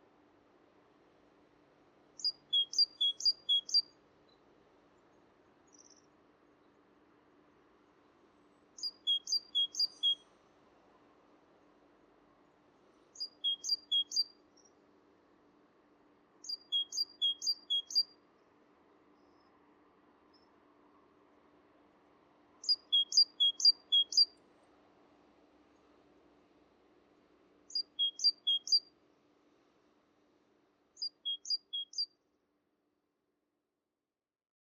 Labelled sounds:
Great Tit (Parus major)
- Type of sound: song